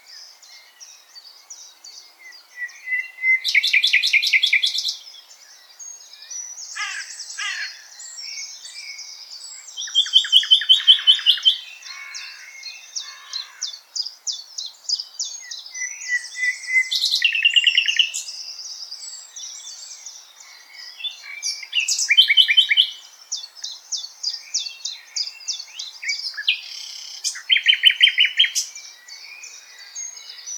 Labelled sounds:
Common Nightingale (Luscinia megarhynchos)
- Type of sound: song